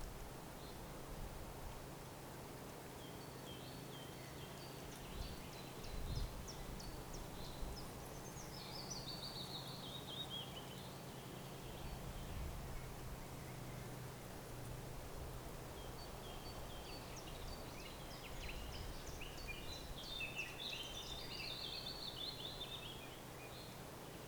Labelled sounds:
Willow Warbler (Phylloscopus trochilus)
- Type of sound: song